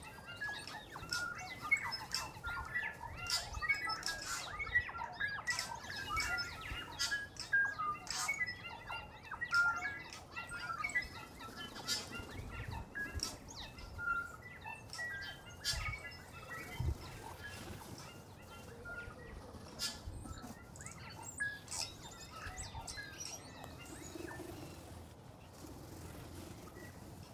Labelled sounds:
New Zealand Bellbird (Anthornis melanura)
- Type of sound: song